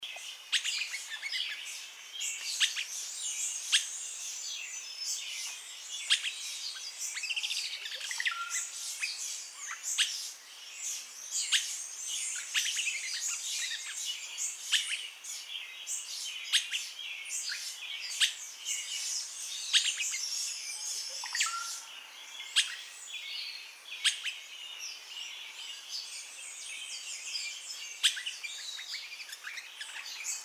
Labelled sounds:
Streaked Flycatcher (Myiodynastes maculatus)
- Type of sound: call
- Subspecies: solitarius
- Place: Reserva Amazonica Lodge, Madre de Dios, Peru
- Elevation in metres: 200
- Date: 2013-12-05 05:00
- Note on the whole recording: Natural dawn vocalizations just at sunrise by a bird perched about 7m up in bare tree over buildings in lodge compound. Not dawn song, but an interesting stereotyped vocalization nonetheless